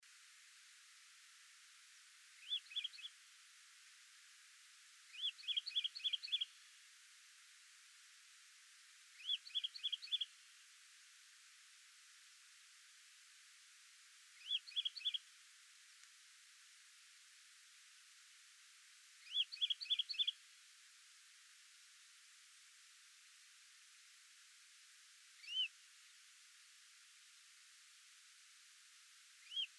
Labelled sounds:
Woodlark (Lullula arborea)
- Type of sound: call, flight call
- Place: Mookerhei, Mook en Middelaar, Limburg, Netherlands
- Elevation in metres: 40
- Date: 2018-08-21 09:30